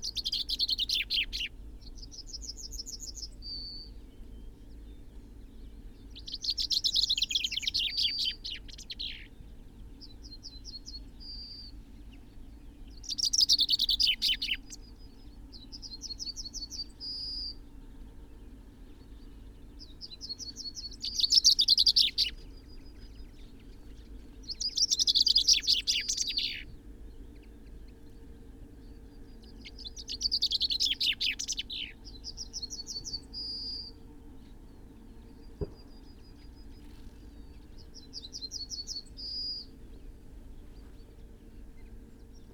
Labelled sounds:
Common Chaffinch (Fringilla coelebs)